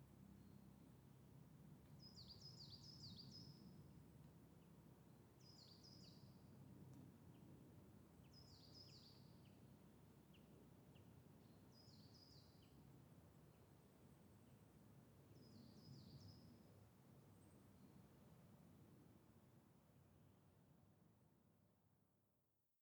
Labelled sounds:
Coal Tit (Periparus ater)
- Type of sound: song